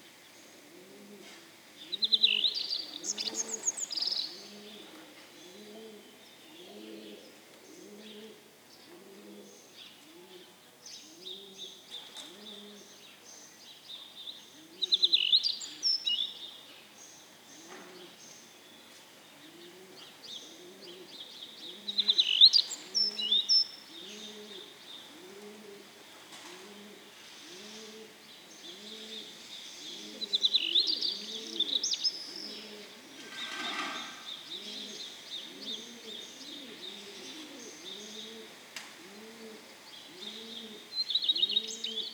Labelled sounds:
Common Redstart (Phoenicurus phoenicurus)